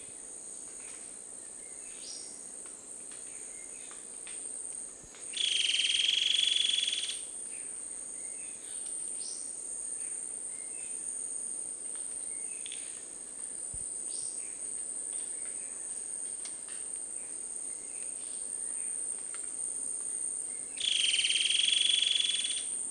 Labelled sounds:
Spot-throated Woodcreeper (Certhiasomus stictolaemus)
- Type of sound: song